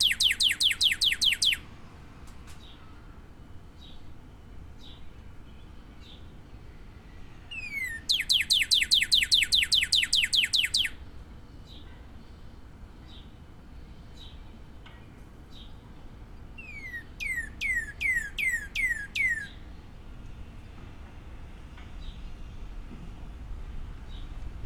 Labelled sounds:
Northern Cardinal (Cardinalis cardinalis)
- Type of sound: song